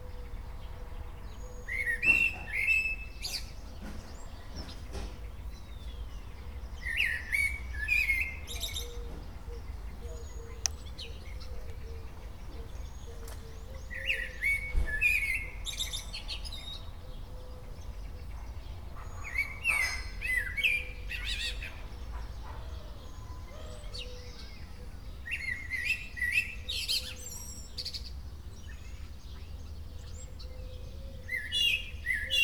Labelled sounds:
Spotless Starling (Sturnus unicolor)
- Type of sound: imitation